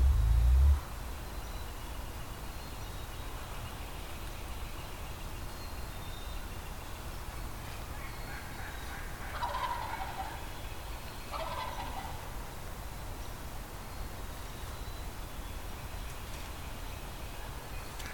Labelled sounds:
Wild Turkey (Meleagris gallopavo)
- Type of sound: song